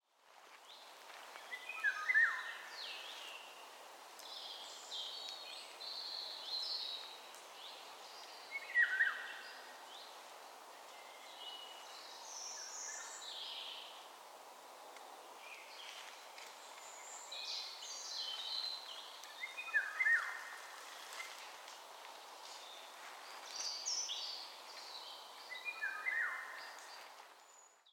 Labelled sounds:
Eurasian Golden Oriole (Oriolus oriolus)
- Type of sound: song
- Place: Savigné-l'Évêque, Sarthe, Pays de la Loire, France
- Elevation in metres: 120
- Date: 2021-05-01 17:30